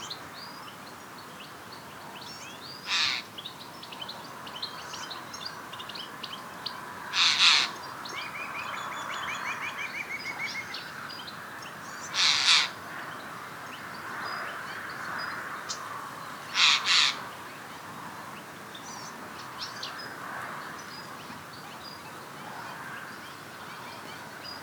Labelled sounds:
Eurasian Jay (Garrulus glandarius)
- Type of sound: call